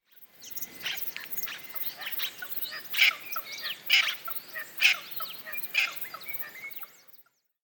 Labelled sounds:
Little Wattlebird (Anthochaera chrysoptera)
- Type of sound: song
- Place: Barren Grounds, New South Wales, Australia
- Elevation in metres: 600
- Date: 2013-11-24 10:30